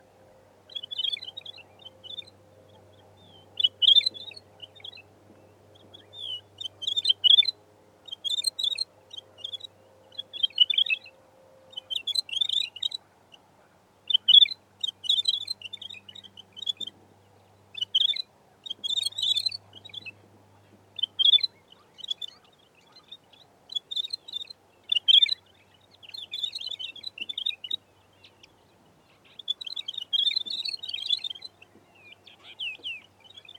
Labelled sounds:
Large-billed Lark (Galerida magnirostris)
- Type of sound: song
- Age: adult
- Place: Makana Local Municipality, Western District, Eastern Cape, South Africa
- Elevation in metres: 480
- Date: 2021-05-11 08:00
- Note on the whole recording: Two birds seen singing from the gravel road in the early morning in autumn. Towards the end there was an altercation when a third bird arrived